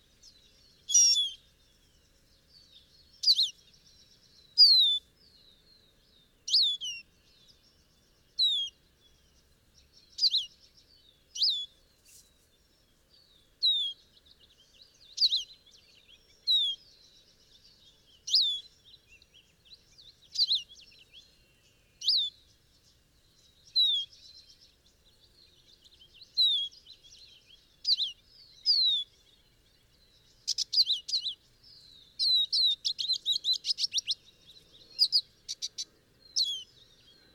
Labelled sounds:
Lesser Goldfinch (Spinus psaltria)